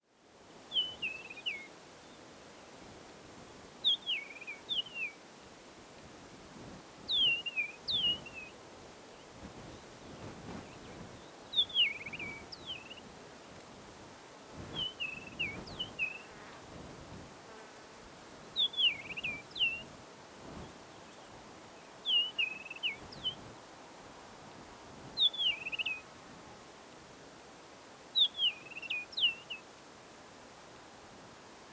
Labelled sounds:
Desert Wheatear (Oenanthe deserti)
- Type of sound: song
- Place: Douz, Kebili, Tunisia
- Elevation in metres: 20
- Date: 2016-02-13 12:10